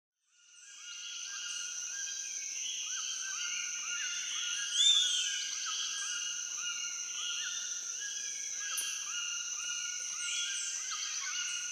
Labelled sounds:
White Hawk (Pseudastur albicollis)
- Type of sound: song
- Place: ZF2 km 34, 80km north of Manaus, Brazil
- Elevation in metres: 110
- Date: 2014-07-21 07:00